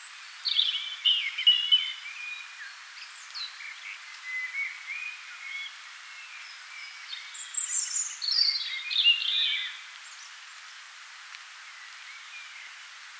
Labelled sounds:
European Robin (Erithacus rubecula)
- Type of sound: song